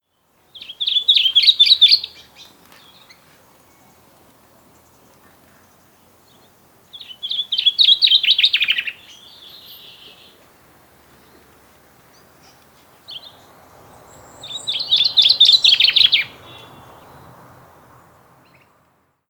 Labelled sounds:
Common Chaffinch (Fringilla coelebs)
- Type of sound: song
- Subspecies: moreletti
- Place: Sete Cidades, São Miguel, Açores, Portugal
- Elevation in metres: 260
- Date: 2011-10-22 07:00